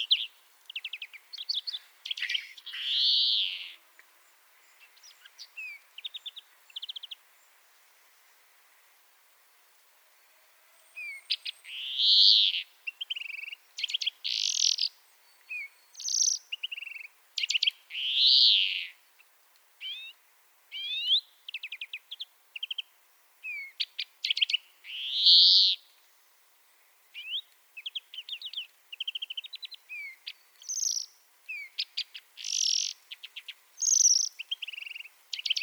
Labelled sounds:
European Greenfinch (Chloris chloris)
- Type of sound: song